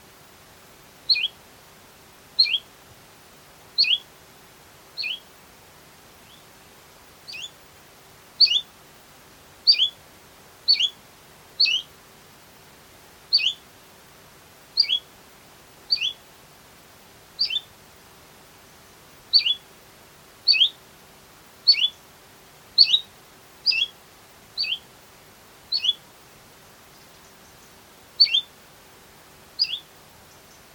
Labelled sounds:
Common Chiffchaff (Phylloscopus collybita)
- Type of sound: call
- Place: Falsterbo, Vellinge Municipality, Skåne län, Sweden
- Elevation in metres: 0
- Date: 1992-09-28 14:00
- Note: ssp abietinus?